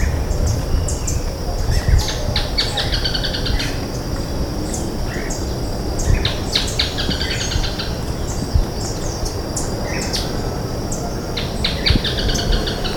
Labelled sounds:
Canebrake Groundcreeper (Clibanornis dendrocolaptoides)
- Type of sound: song